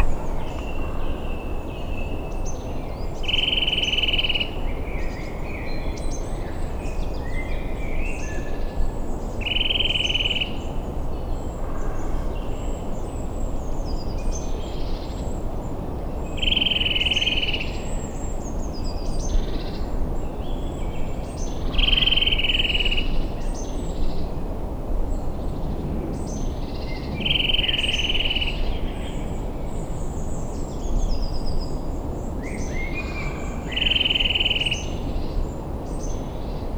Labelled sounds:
Eurasian Nuthatch (Sitta europaea)
- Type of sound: song
- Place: Northaw, Herts, United Kingdom
- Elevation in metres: 120
- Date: 2013-04-08 06:57